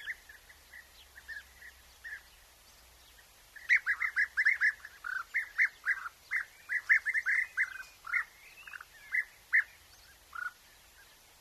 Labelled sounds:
European Bee-eater (Merops apiaster)